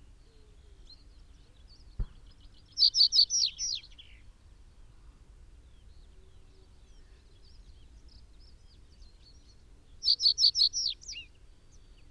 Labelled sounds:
Common Reed Bunting (Emberiza schoeniclus)
- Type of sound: song